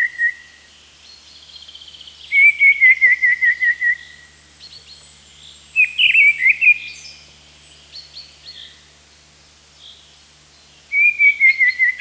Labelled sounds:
Mistle Thrush (Turdus viscivorus)
- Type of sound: song